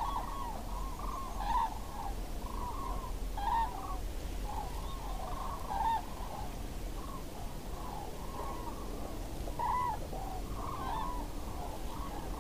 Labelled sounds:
Common Crane (Grus grus)
- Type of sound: flight call